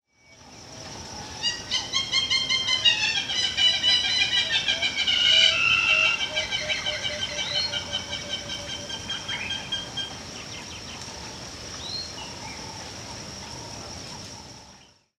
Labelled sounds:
Hamerkop (Scopus umbretta)
- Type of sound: call
- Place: Kafue National Park, Zambia
- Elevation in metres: 1100
- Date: 2023-08-27 08:00